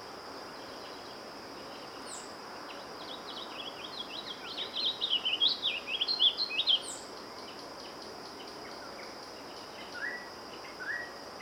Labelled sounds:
Masked Yellowthroat (Geothlypis aequinoctialis)
- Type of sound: song